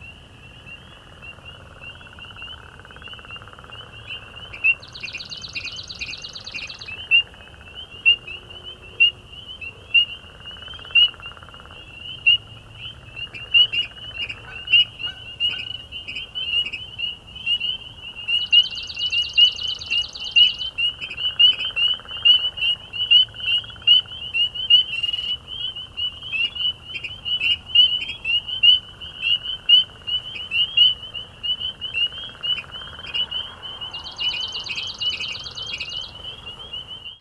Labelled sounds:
Virginia Rail (Rallus limicola)
- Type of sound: call